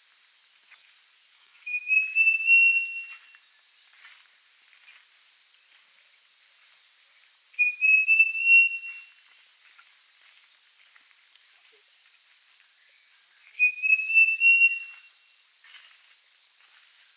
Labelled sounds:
Scaly-breasted Illadopsis (Illadopsis albipectus)
- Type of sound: song